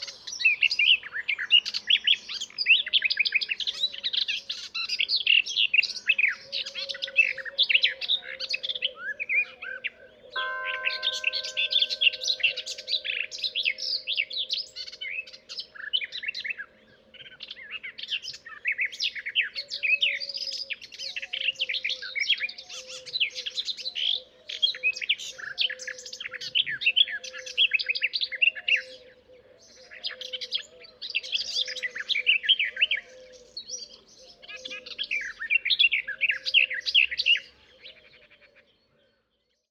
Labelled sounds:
Garden Warbler (Sylvia borin)
- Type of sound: song